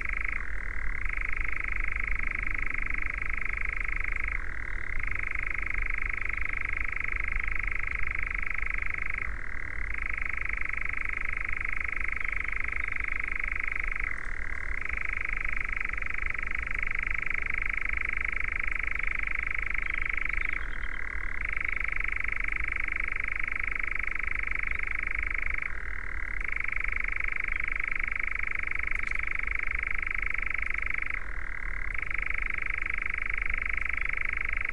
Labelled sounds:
European Nightjar (Caprimulgus europaeus)
- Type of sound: song